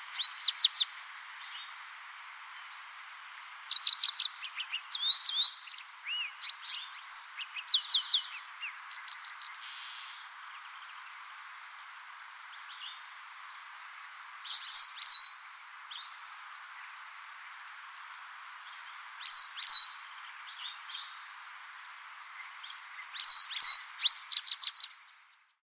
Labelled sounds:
African Pied Wagtail (Motacilla aguimp)